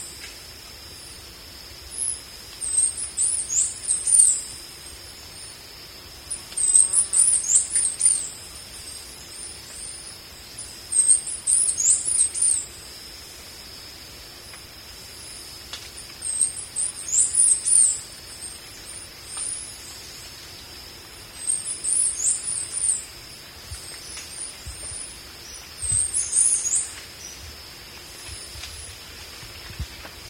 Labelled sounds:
Chestnut-capped Brushfinch (Arremon brunneinucha)
- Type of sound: song